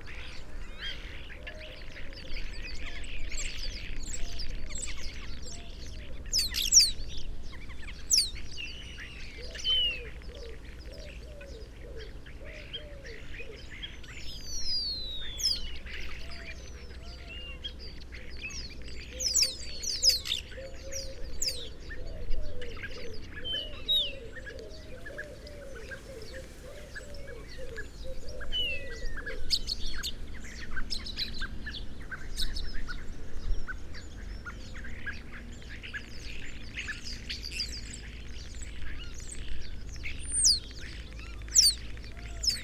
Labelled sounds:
Common Starling (Sturnus vulgaris)